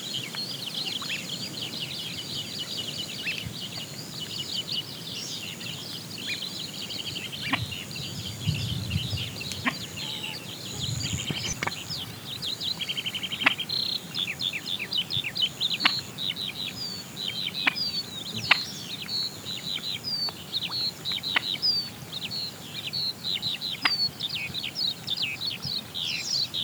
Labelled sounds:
Great Crested Grebe (Podiceps cristatus)
- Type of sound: call